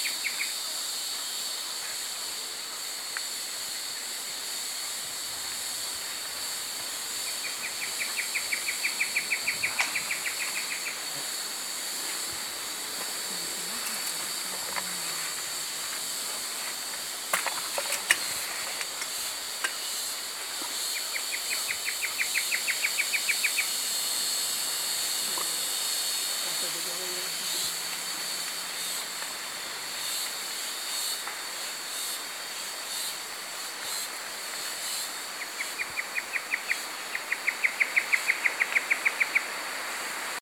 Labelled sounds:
Black-hooded Antwren (Formicivora erythronotos)
- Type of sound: song